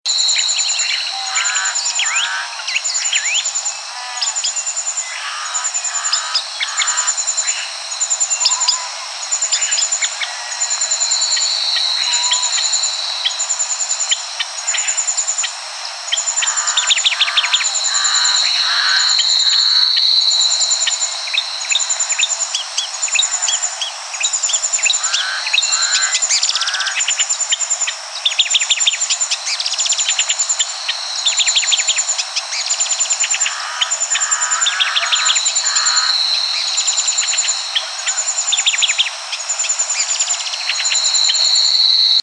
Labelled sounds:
Mackinnon's Shrike (Lanius mackinnoni)
- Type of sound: song
- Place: Obudu Cattle Ranch Nature Reserve, Cross River., Nigeria
- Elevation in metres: 1600
- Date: 2015-04-11 08:20
- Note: Singing from high up in a eucalyptus on the edge of the forest reserve